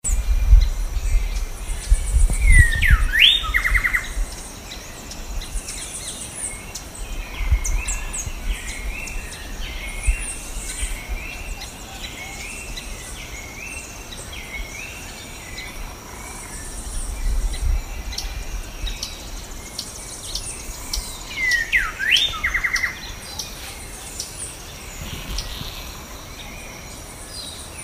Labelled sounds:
Black-throated Wren (Pheugopedius atrogularis)
- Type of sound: song
- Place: Arenal Observatory Lodge, Fortuna, Costa Rica
- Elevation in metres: 750
- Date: 2016-07-26 06:00
- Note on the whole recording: Singing from dense understory of forest on edge of a manicured garden, about 20ft away from me. Amplified using Audacity